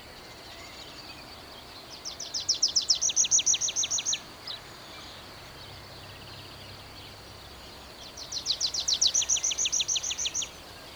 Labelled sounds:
Tree Pipit (Anthus trivialis)
- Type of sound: song